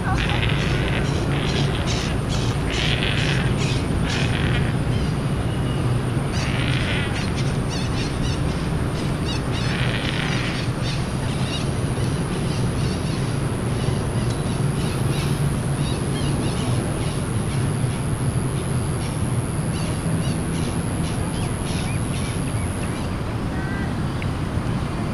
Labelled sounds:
Milky Stork (Mycteria cinerea)
- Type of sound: call